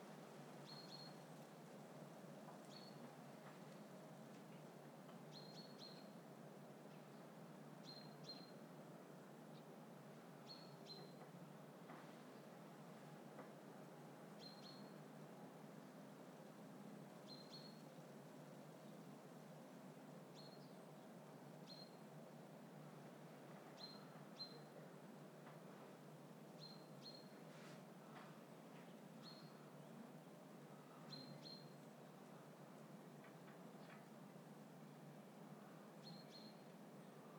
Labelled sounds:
Common Chaffinch (Fringilla coelebs)
- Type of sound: call